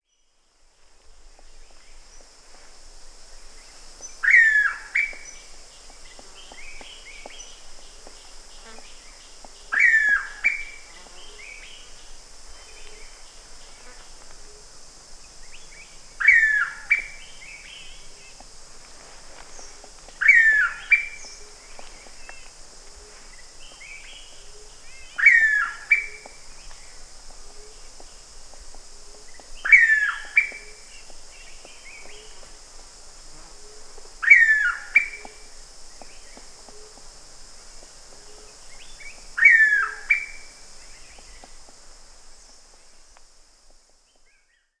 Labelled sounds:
Blue Pitta (Hydrornis cyaneus)
- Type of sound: song
- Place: Khao Yai, Thailand
- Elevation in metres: 500